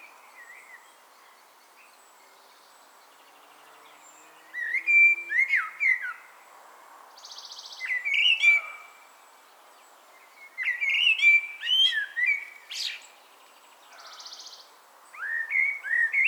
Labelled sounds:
Common Blackbird (Turdus merula)
- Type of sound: song